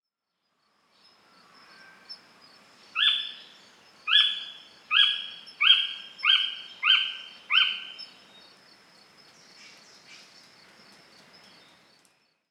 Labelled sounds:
Yellow-spotted Honeyeater (Meliphaga notata)
- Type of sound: song
- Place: Wallaman Falls Rd, Girringun National Park, Queensland, Australia
- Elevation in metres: 600
- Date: 2018-09-08 07:30